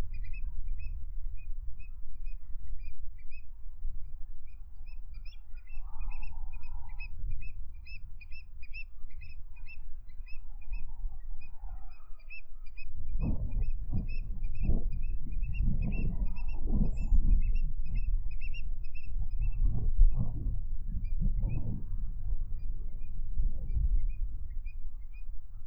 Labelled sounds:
Eurasian Stone-curlew (Burhinus oedicnemus)
- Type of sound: call